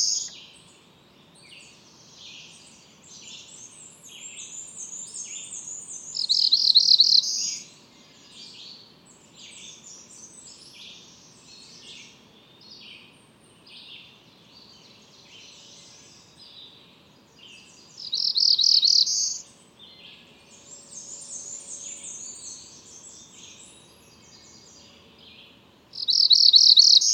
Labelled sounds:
Cerulean Warbler (Setophaga cerulea)
- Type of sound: song